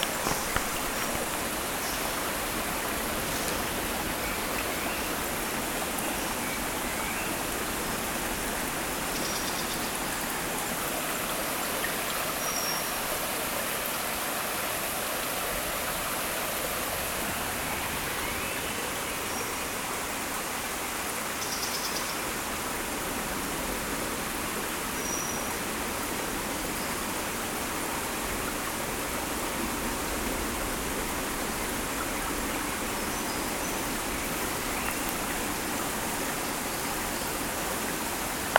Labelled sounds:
White-crowned Forktail (Enicurus leschenaulti)
- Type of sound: call
- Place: Meru Betiri National Park Java, Indonesia
- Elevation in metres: 15
- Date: 2017-09-09 06:30